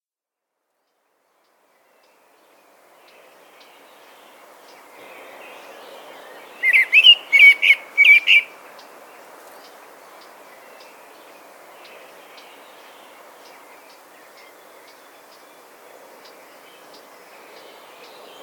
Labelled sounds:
Common Blackbird (Turdus merula)
- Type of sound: song
- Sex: male
- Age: adult
- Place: Capriolo, Provincia di Brescia, Lombardia, Italy
- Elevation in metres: 180
- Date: 2021-04-05 18:39